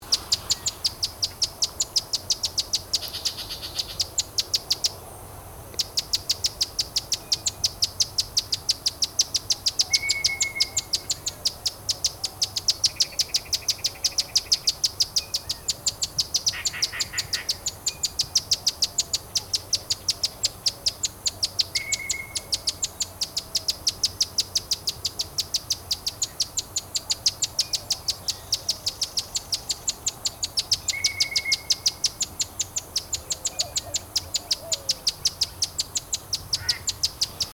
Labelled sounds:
Verdin (Auriparus flaviceps)
- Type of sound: alarm call, call
- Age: adult
- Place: Laguna Division Conservation Area, Yuma County, Arizona, United States
- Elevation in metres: 50
- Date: 2023-05-23 06:30
- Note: About 10m away in mesquite